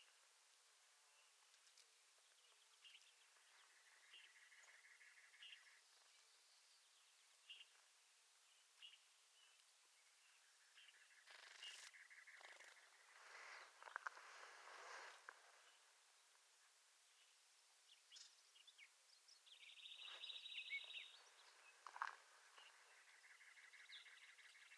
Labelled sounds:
Juniper Titmouse (Baeolophus ridgwayi)